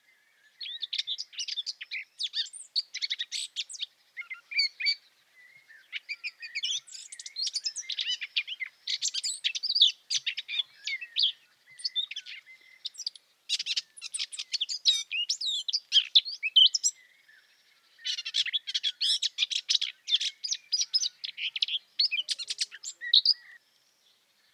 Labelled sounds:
Eurasian Blackcap (Sylvia atricapilla)
- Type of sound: imitation, subsong
- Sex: male
- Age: adult
- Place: Arrondissement de Montbard (near Flavigny-sur-Ozerain), Côte-d'Or, Bourgogne-Franche-Comté, France
- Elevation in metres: 420
- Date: 2023-04-07 09:00
- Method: in the hand